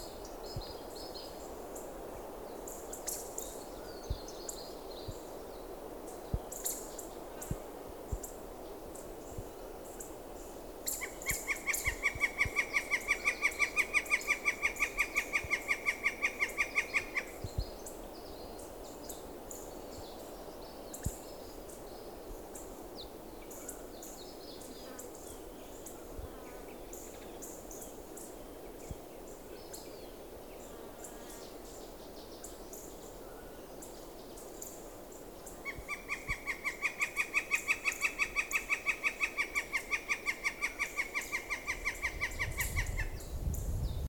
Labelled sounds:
Northern Flicker (Colaptes auratus)
- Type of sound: song